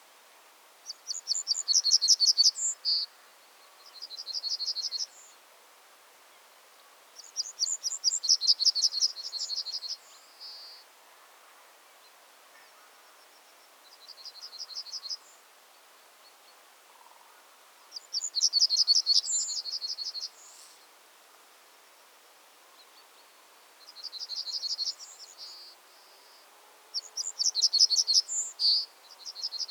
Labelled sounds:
Yellowhammer (Emberiza citrinella)
- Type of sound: song
- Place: Haaksbergen, Haaksbergen, Overijssel, Netherlands
- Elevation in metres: 30
- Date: 2019-03-03 08:30